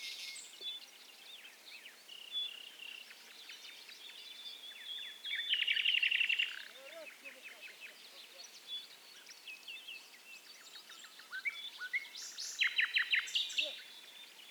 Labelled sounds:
Common Nightingale (Luscinia megarhynchos)
- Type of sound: song